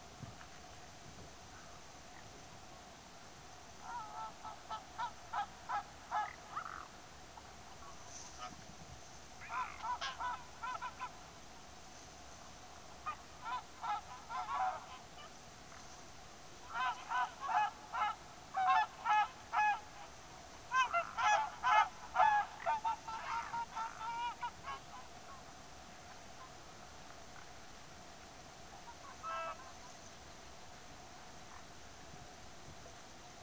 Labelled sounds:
Whooper Swan (Cygnus cygnus)
- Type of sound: flight call
- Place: Tacumshin Lake (East End), County Wexford, Ireland
- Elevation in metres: 0
- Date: 2024-01-12 21:00
- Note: Passing birds, nocturnal